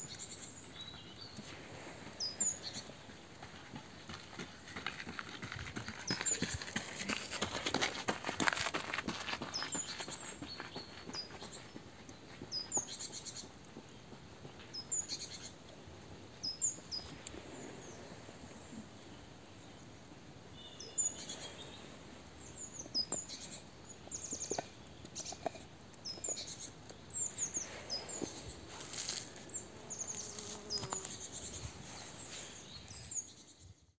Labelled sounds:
Great Tit (Parus major)
- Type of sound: alarm call